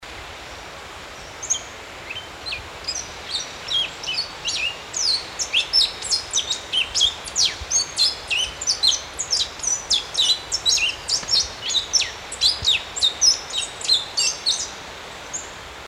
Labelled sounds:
Orange-throated Tanager (Wetmorethraupis sterrhopteron)
- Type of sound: song
- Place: Zamora-Chinchipe: 1-2 km W Shaimi, Nangaritza Valley, Ecuador
- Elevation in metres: 940
- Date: 2007-03-31 10:40